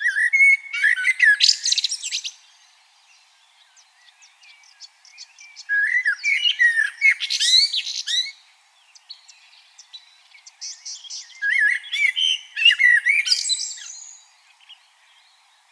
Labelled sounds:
Common Blackbird (Turdus merula)
- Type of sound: song